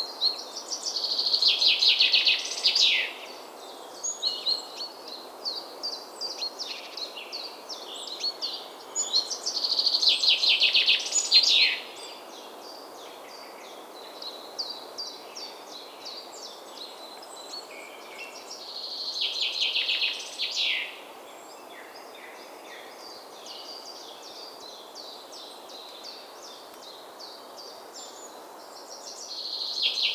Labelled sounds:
Common Chaffinch (Fringilla coelebs)